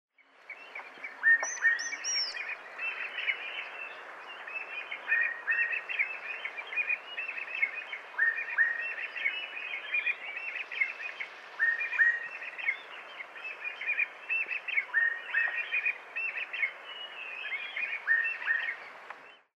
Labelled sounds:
Fülleborn's Boubou (Laniarius fuelleborni)